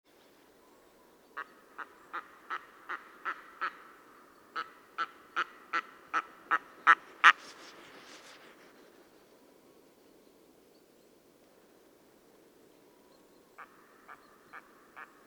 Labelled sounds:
Red-throated Loon (Gavia stellata)
- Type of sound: call, flight call
- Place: Tivedens National Park, Västergötland, Sweden
- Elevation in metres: 170
- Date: 2014-07-20 06:45